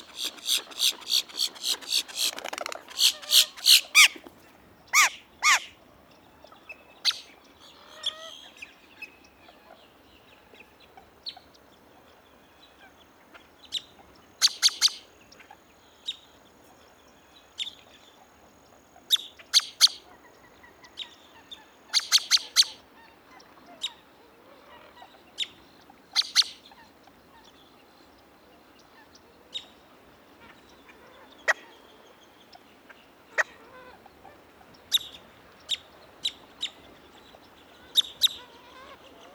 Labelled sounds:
Boat-tailed Grackle (Quiscalus major)